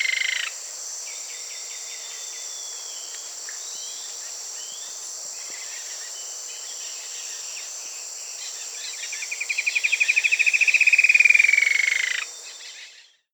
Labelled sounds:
Leaden Antwren (Myrmotherula assimilis)
- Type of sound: song